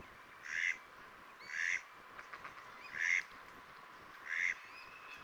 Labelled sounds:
Mexican Duck (Anas diazi)
- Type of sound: call
- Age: adult
- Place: Parque Espejo de los Lirios, Mexico
- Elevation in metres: 2300
- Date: 2021-10-08 09:00